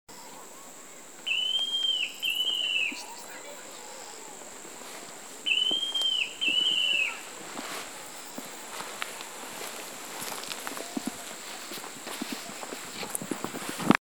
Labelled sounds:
Montane Nightjar (Caprimulgus poliocephalus)
- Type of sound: call
- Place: Rubanda, Kabale, Western Region, Uganda
- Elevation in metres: 2300
- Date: 2015-07-13 19:26